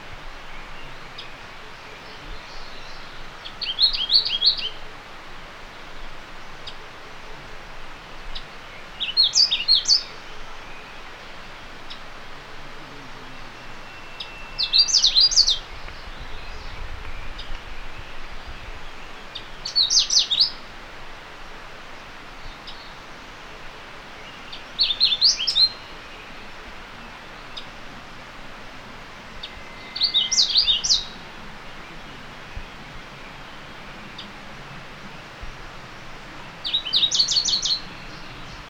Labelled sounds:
Martens's Warbler (Phylloscopus omeiensis)